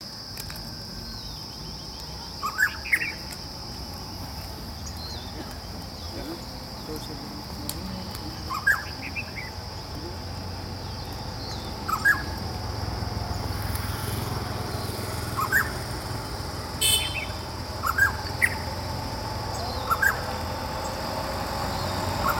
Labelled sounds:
Rusty-cheeked Scimitar Babbler (Erythrogenys erythrogenys)
- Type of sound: song
- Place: Bhimtal, Nainital, Uttarakhand, India
- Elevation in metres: 1300
- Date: 2018-10-16 07:30